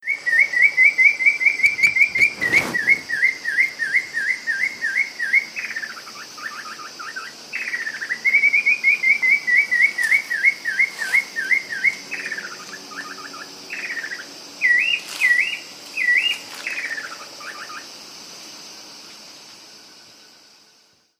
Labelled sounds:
Marbled Wren-Babbler (Turdinus marmoratus)
- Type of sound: song
- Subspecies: grandior
- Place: Bentong (near Batang Kali), Pahang, Malaysia
- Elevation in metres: 950
- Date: 2019-03-02 16:00